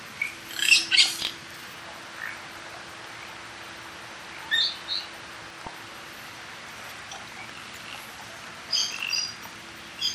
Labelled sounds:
Yellow-rumped Cacique (Cacicus cela)
- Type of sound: song
- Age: adult
- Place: Setor Samambaia, mata seca, perto da UFG-Agronomia, Goiânia-Goiás, Brazil
- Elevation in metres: 750
- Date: 2021-03-04 7:58
- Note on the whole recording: A ave estava empolgada imitando desde marreca cabocla até o carão